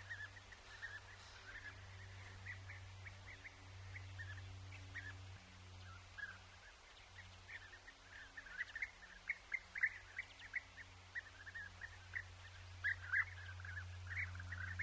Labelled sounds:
European Bee-eater (Merops apiaster)